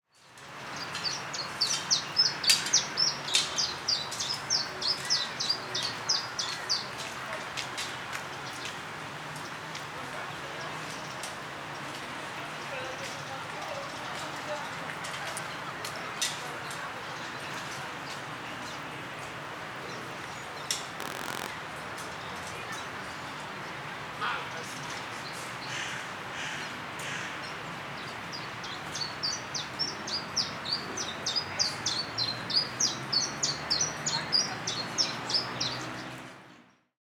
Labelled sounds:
Mountain Chiffchaff (Phylloscopus sindianus)
- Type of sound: song
- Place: Park-e Shahr, Tehran, Tehran Province, Iran
- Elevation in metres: 1200
- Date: 2022-04-17 08:30
- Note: Same bird as XC723036 and XC723037. I first thought this was a tristis, but as Dorna Mojab pointed out on ebird, it doesn't quite right... High-pass filtered. zf8 + Smart Mini Pluggy Primo em272. Interference in the beginning (the phone was not in airplane mode)